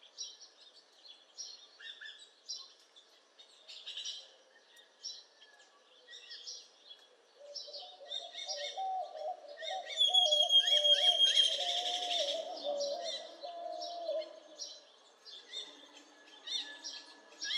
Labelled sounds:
Great-tailed Grackle (Quiscalus mexicanus)